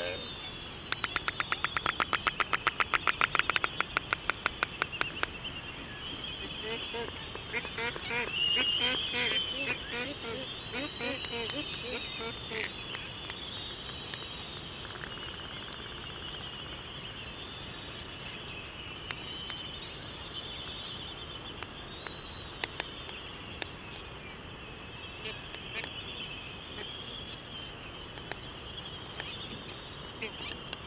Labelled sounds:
Laysan Albatross (Phoebastria immutabilis)
- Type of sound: call